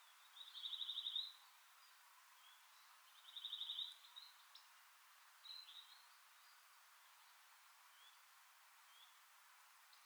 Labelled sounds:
Long-tailed Minivet (Pericrocotus ethologus)
- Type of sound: song